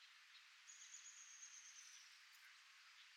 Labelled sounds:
Downy Woodpecker (Dryobates pubescens)
- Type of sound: call, whinny
- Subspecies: pubescens
- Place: Fort Collins, Larimer County, Colorado, United States
- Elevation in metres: 1500
- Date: 2016-06-10 06:30